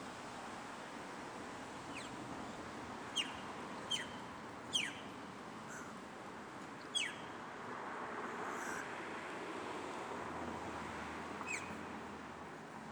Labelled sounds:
Australasian Figbird (Sphecotheres vieilloti)
- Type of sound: song